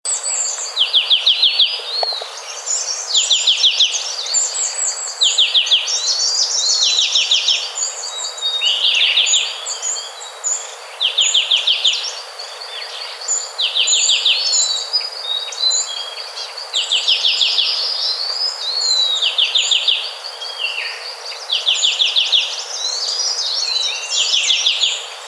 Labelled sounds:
Green Shrike-babbler (Pteruthius xanthochlorus)
- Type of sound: song
- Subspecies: undescribed
- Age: adult
- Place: Ngoc Linh Nature Reserve, Đắk Glei District, Kon Tum, Vietnam
- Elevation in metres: 1900
- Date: 2023-03-11 16:00